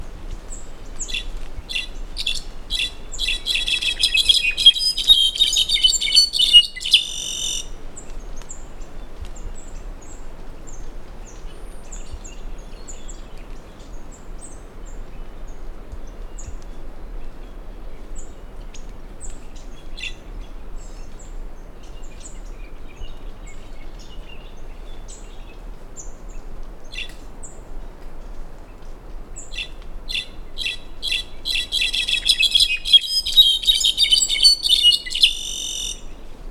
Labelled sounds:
Brown-backed Solitaire (Myadestes occidentalis)
- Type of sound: song
- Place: Maguey Road, San Luis Potosi, Mexico
- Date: 2005-12-30 8:00